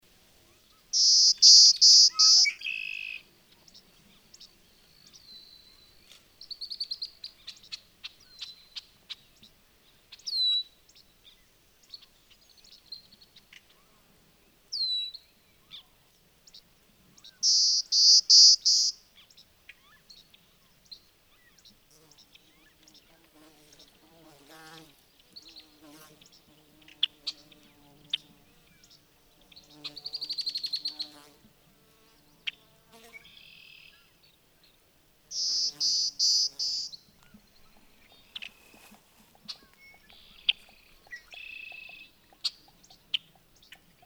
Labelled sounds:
Clay-colored Sparrow (Spizella pallida)
- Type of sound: song
- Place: Burke County prairie potholes, North Dakota, United States
- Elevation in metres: 750
- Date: 2012-06-08 12:30
- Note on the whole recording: natural vocalization from a bird in an area of short shrubs in weeds in the midst of tall grass prairie, agriculture, and prairie potholes. An unusual song type that was faster and higher pitched than others I heard